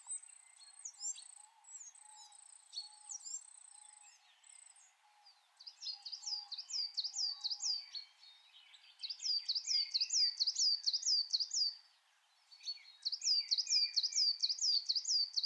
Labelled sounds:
Coal Tit (Periparus ater)
- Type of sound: call, song
- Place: Oder-Spree (near Spreenhagen), Brandenburg, Germany
- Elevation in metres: 40
- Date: 2020-04-05 06:07